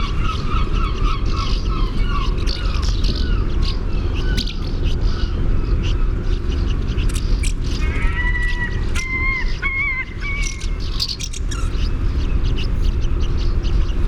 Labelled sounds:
Common House Martin (Delichon urbicum)